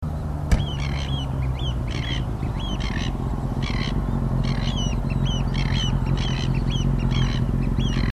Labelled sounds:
African Oystercatcher (Haematopus moquini)
- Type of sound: call
- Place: Groot Brak Rivier estuary, Southern Cape, South Africa
- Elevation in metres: 1
- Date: 2011-06-11